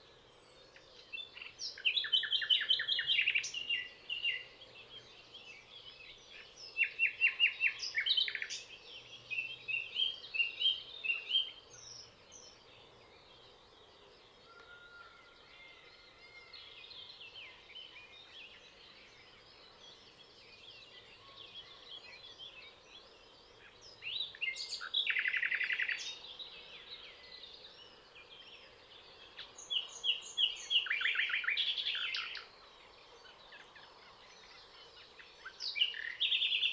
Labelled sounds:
Common Nightingale (Luscinia megarhynchos)
- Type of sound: song